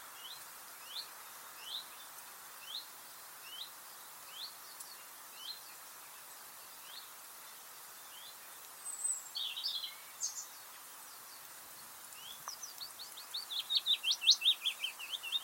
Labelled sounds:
Willow Warbler (Phylloscopus trochilus)
- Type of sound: song